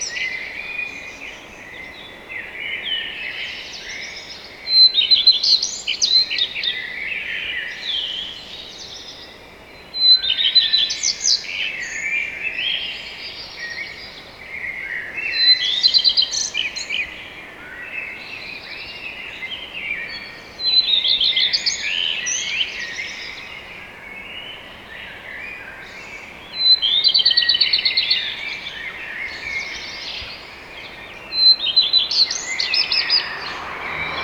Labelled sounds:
Common Redstart (Phoenicurus phoenicurus)
- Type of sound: song